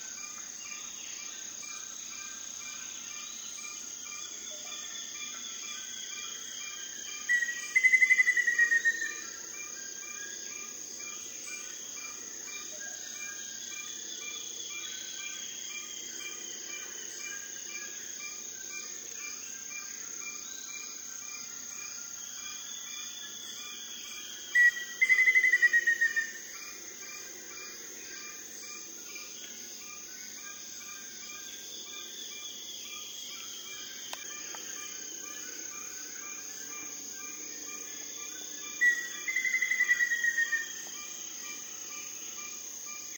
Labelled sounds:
Black-faced Antthrush (Formicarius analis)
- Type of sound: song